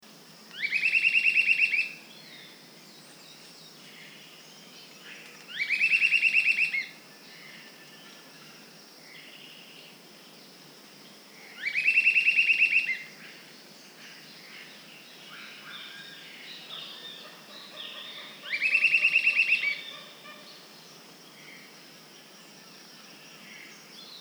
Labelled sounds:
Grey-hooded Attila (Attila rufus)
- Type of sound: alarm call
- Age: adult
- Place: Reserva Ecológica dos Petroleiros, Tinguá, Nova Iguaçu, RJ, Brazil
- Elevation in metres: 100
- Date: 2016-09-04 08:00